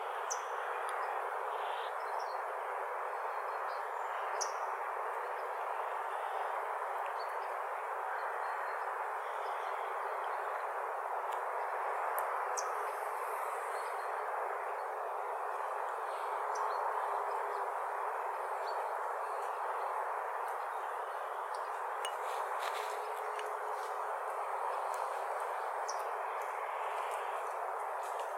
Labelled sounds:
Yellowhammer (Emberiza citrinella)
- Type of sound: flight call, song
- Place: Bobingen / Schwettinger -in Bayern, Germany
- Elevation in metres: 516
- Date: 2018-10-15
- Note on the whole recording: in smaller mixed forest... [ ....also at a tree nursey] -- by walk of me {moved with my rollator} ... time/day now: Monday 15.10.2018--...morning ..xx a.m..MEZ . place: (( KUSApoleWOIDmitTEbisWertac15,4km-3F )) . here: ... in forground: flight call to hear ... [month10!!-year2018-walks-µ] .... all birds of this 15.10.18 walkingtour in octob. 18 see here . ..... Plus some other walks in this wood area in October 2018..see here . ... background noise: traffic -- forestry worker -- aircraft -- my rollator -- .. handling with my DM 550